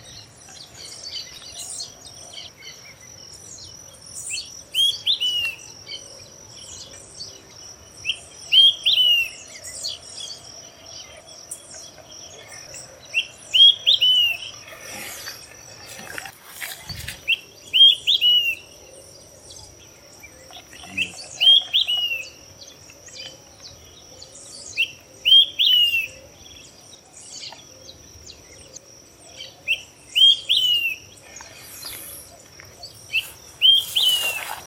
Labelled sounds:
Olive-sided Flycatcher (Contopus cooperi)
- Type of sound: song